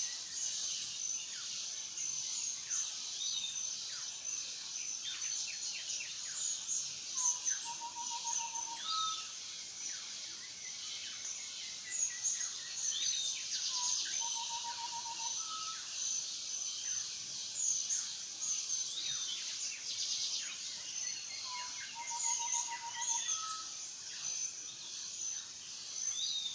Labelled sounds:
Rufous-and-white Wren (Thryophilus rufalbus)
- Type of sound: song